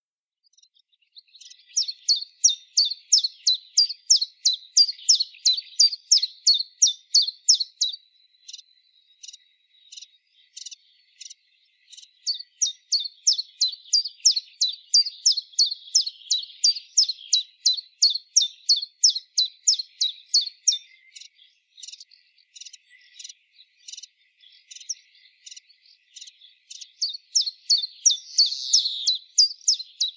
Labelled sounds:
Common Chiffchaff (Phylloscopus collybita)
- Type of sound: song
- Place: Bienen, Rees, Nordrhein-Westfalen, Germany
- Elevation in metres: 20
- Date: 2016-06-26 12:46